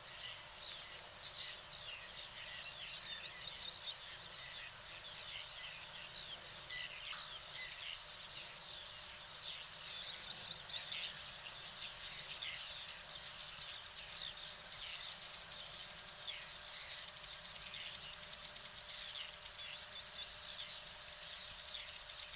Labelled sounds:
Yellow-crowned Bishop (Euplectes afer)